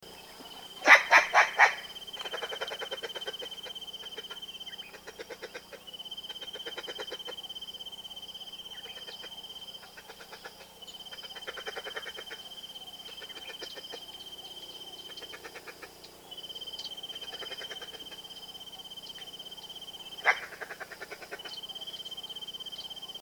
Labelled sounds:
Schalow's Turaco (Tauraco schalowi)
- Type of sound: call
- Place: Riverbend Camp, Chingola, Copperbelt Province, Zambia
- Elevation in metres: 1300
- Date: 2023-06-10 07:00